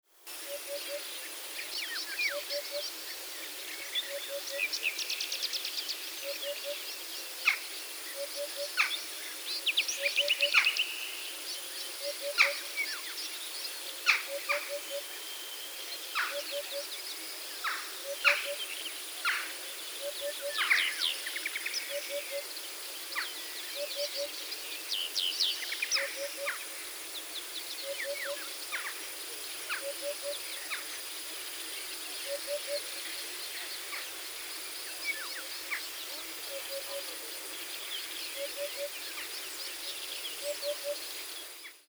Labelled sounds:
Eurasian Hoopoe (Upupa epops)
- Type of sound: song
- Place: Spain
- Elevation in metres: 750
- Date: 1968-04-22 00:00
- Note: recording is increased by 9 db